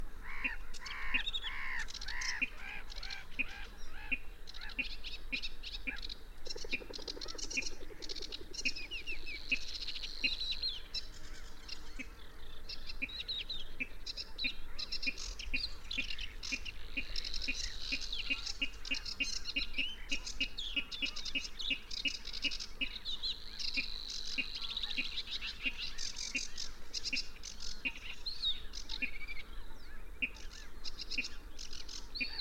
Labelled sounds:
Water Rail (Rallus aquaticus)
- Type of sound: call
- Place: Budy, Biebrza Marshes, Poland
- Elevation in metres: 100
- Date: 2018-04-16 16:00